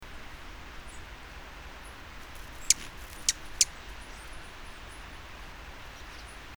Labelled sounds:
Longuemare's Sunangel (Heliangelus clarisse)
- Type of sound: call
- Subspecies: clarisse
- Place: Parque Nacional Natural Chingaza, Cundinamarca, Colombia
- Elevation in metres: 2800
- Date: 2011-06-06 09:00
- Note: natural vocalization; calls from a foraging male bird